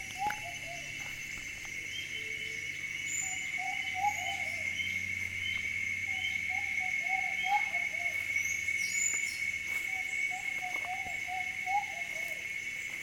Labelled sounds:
Short-billed Pigeon (Patagioenas nigrirostris)
- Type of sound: call, song
- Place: Carara National Park, Puntarenas Province, Costa Rica
- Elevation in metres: 20
- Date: 2020-03-03 08:00
- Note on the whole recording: Pair in courtship